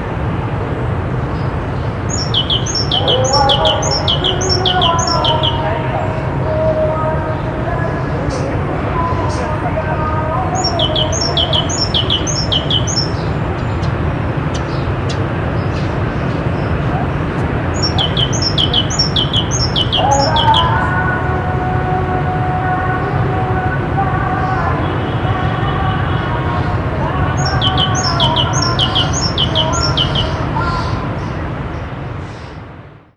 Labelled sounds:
Great Tit (Parus major)
- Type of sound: song